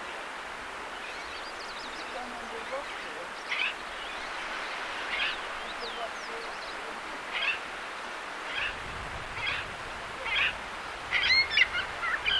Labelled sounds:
Szechenyi's Monal-Partridge (Tetraophasis szechenyii)
- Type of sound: call